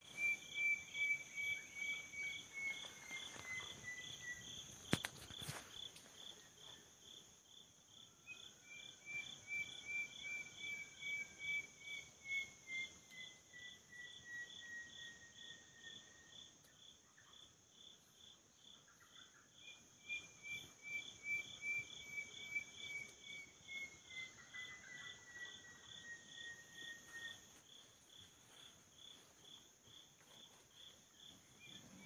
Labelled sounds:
Yellow Longbill (Macrosphenus flavicans)
- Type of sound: song
- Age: adult
- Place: Forest Robin Bridge, Minziro Forest Reserve, Tanzania
- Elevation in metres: 1200
- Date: 2023-05-25 8:23